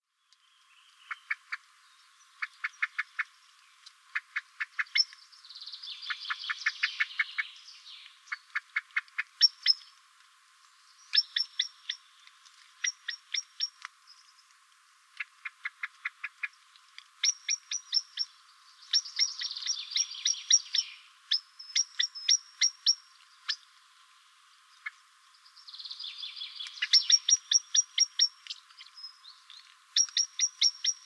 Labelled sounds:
Common Blackbird (Turdus merula)
- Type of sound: alarm call
- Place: Riesewohld 2, Dithmarschen, Schleswig-Holstein, Germany
- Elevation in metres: 70
- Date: 2013-04-11 07:33